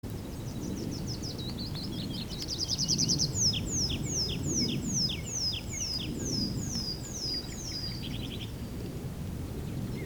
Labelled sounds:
Tree Pipit (Anthus trivialis)
- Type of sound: song
- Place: Mariinsko-Posadskiy rayon, Chuvashia, Russian Federation
- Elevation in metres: 50
- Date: 2017-05-24 06:00